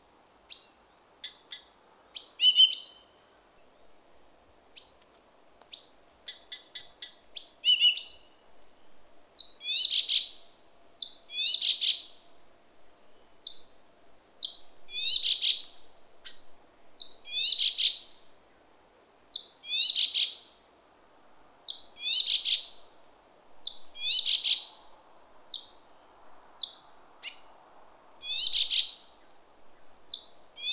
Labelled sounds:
Blyth's Reed Warbler (Acrocephalus dumetorum)